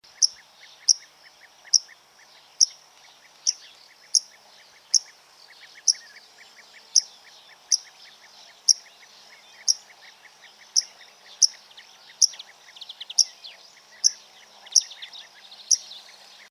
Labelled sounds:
Corn Bunting (Emberiza calandra)
- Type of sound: alarm call
- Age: adult
- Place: Otok Pag, Vlašići and environment, Croatia
- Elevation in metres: 10
- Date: 2022-05-27 08:35